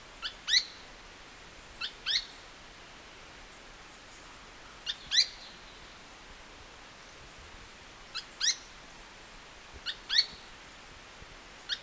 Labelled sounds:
Azara's Spinetail (Synallaxis azarae)
- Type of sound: call
- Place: Cosanga, Provincia de Napo, Ecuador
- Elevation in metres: 2100
- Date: 2016-07-14 11:30
- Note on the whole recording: Calling and then seen in response to playback from dense bank c500m along San Isidro access road, beyond gate